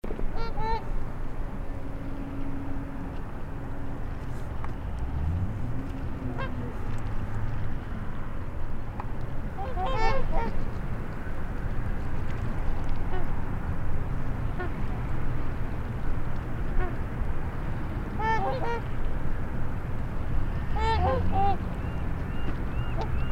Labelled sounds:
Trumpeter Swan (Cygnus buccinator)
- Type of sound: call
- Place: Cowichan Bay, Duncan, Vancouver Island, BC, Canada
- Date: 2013-02-22 13:06
- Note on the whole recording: perched adults and immatures Recorded on a Marantz PMD661 recorder using a Sennheiser ME66 microphone